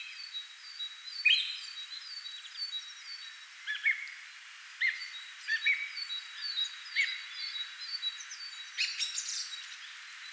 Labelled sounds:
Song Thrush (Turdus philomelos)
- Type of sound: song